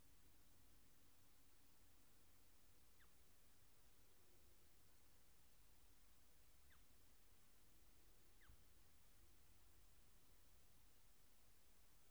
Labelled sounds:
Boreal Owl (Aegolius funereus)
- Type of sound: call
- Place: Bellefontaine, Jura, Franche-Comté, France
- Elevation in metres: 1100
- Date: 2021-09-25 05:00